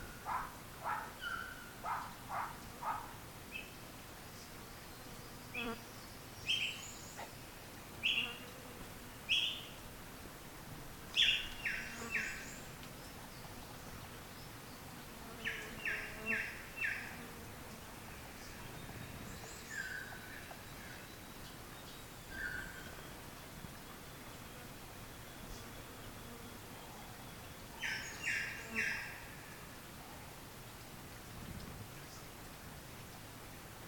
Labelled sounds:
MacGregor's Bowerbird (Amblyornis macgregoriae)
- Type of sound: song